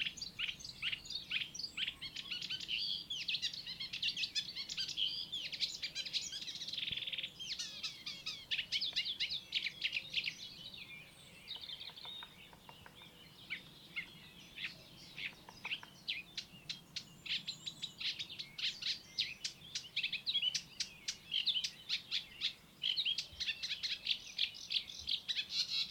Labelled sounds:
Marsh Warbler (Acrocephalus palustris)
- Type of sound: song